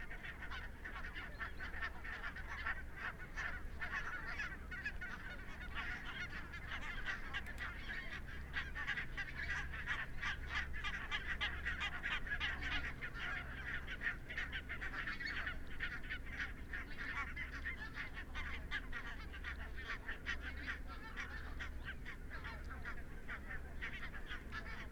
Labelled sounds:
Barnacle Goose (Branta leucopsis)